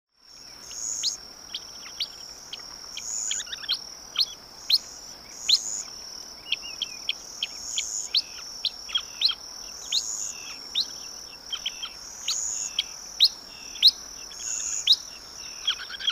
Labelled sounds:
Wilson's Plover (Charadrius wilsonia)
- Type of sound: call, song
- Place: Merritt Island NWR, Pumphouse Road, Brevard County, Florida, United States
- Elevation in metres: 0
- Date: 2018-05-12 06:57
- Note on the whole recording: four present